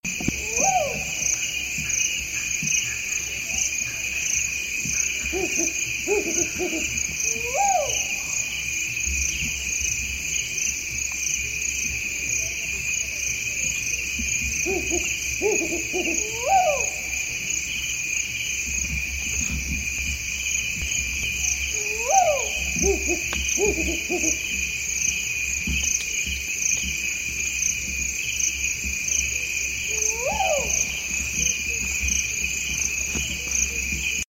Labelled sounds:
African Wood Owl (Strix woodfordii)
- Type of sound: call
- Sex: female, male
- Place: Drotsky's Cabins, Shakawe, Ngamiland North, North West, Botswana
- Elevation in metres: 1000
- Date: 2014-12-28 08:00
- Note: A pair of these wood-owls heard calling from a forest type habitat on the Okavango River bank in mid summer